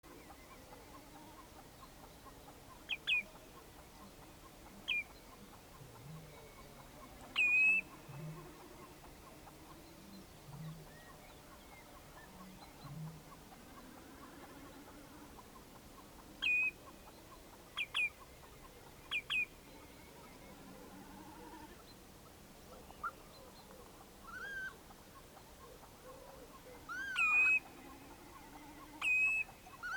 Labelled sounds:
Common Redshank (Tringa totanus)
- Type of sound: call, song
- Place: Petropavlovo, Kilemarskiy Rayon, Respublika Mariy El, Russian Federation
- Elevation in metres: 80
- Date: 2019-05-04 04:30